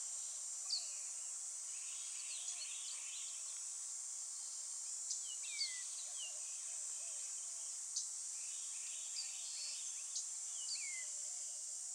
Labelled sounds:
Golden-cheeked Warbler (Setophaga chrysoparia)
- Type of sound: song
- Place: Rocksprings, Edwards County, Texas, United States
- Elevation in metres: 550
- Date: 2020-07-05 08:04